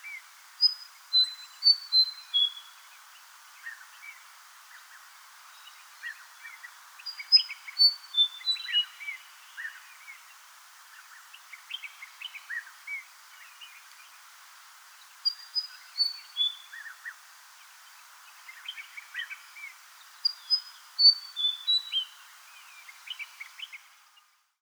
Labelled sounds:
White-throated Fantail (Rhipidura albicollis)
- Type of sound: song